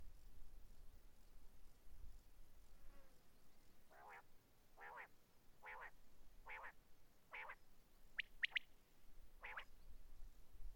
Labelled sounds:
Common Quail (Coturnix coturnix)
- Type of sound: call
- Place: Pallars Jussà (near La Torre de Cabdella), Lleida, Catalunya, Spain
- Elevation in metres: 1500
- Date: 2020-07-23 09:00